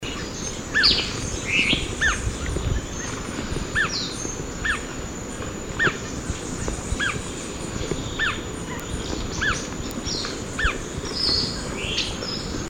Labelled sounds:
Plain Antvireo (Dysithamnus mentalis)
- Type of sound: call
- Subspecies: aequatorialis
- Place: Manabí: Río Ayampe, Ecuador
- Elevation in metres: 100
- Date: 1991-12-31